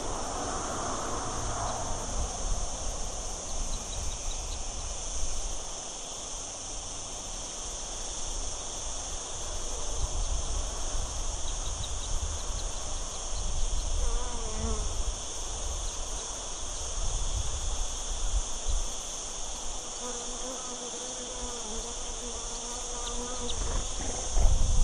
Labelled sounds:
Red Crossbill (Loxia curvirostra)